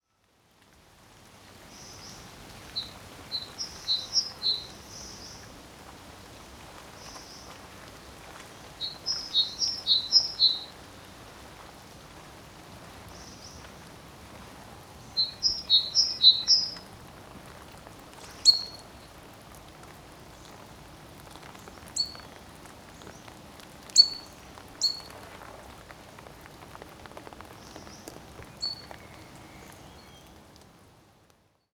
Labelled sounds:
Forest Wagtail (Dendronanthus indicus)
- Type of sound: call, song
- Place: Haiwan Forest Park, Fengxian, Shanghai, China
- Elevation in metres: 0
- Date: 2023-06-17 09:37